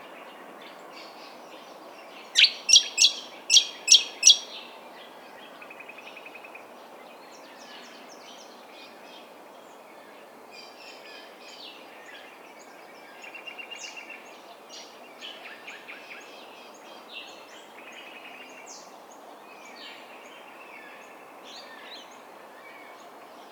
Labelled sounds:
Brown Honeyeater (Lichmera indistincta)
- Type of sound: call